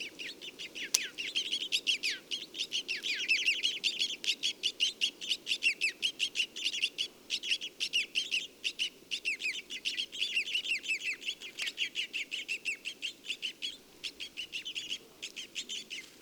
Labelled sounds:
Parrot Crossbill (Loxia pytyopsittacus)
- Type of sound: call